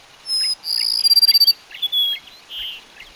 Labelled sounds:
Cassin's Sparrow (Peucaea cassinii)
- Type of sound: song
- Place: Zeniff Rd., Navajo County, Arizona, United States
- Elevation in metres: 1800
- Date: 2011-07-01 05:30
- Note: Same individual as XC256480 and XC256481. First record for Navajo County. Influx of this species was seen across northern Arizona that summer, much farther north of their usual range in the state